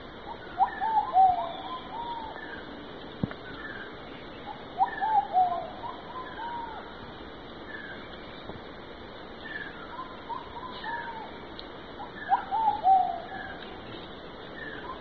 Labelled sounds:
Ruddy Pigeon (Patagioenas subvinacea)
- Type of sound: song
- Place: Cristalino Jungle Lodge, MT, Brazil
- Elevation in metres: 260
- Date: 2017-08-18 17:30